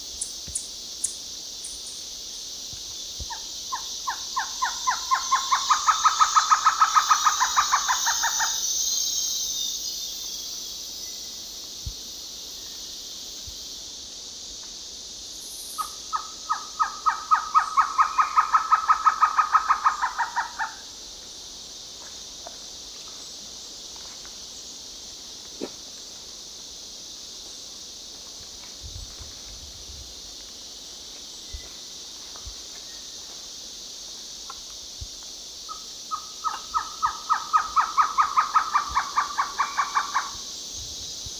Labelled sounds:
Baird's Trogon (Trogon bairdii)
- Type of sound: song